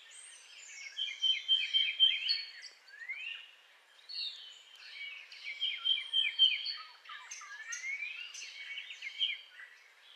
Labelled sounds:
Golden Vireo (Vireo hypochryseus)
- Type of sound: song